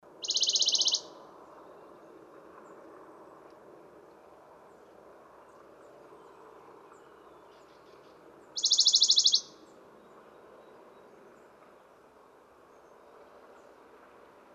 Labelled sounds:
Western Bonelli's Warbler (Phylloscopus bonelli)
- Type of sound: song
- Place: Plans de la Vinya nova, Collbató, Catalunya, Spain
- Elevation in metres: 440
- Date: 2017-04-22 10:30